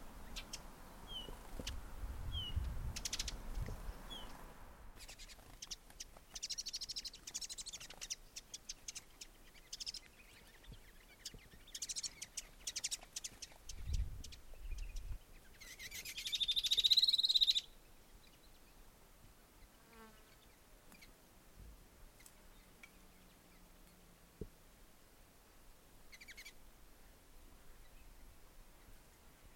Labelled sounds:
Shining Sunbird (Cinnyris habessinicus)